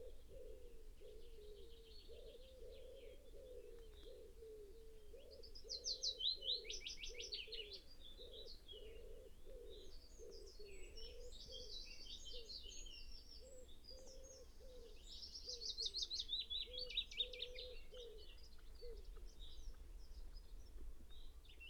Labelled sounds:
Willow Warbler (Phylloscopus trochilus)
- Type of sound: song